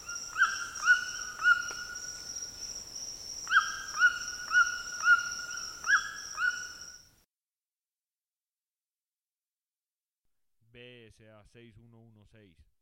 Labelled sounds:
White-throated Toucan (Ramphastos tucanus)
- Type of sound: song